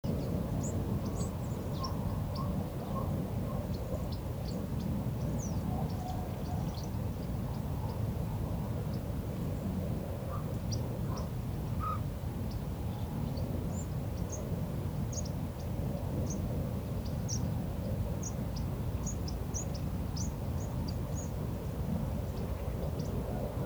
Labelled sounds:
Yellow-crowned Bishop (Euplectes afer)
- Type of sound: call
- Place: Carreira, Leiria, Leiria, Portugal
- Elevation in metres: 0
- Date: 2018-01-15 9:30